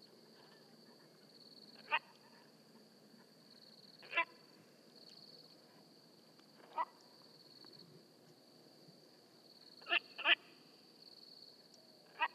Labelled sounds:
White-faced Ibis (Plegadis chihi)
- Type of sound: call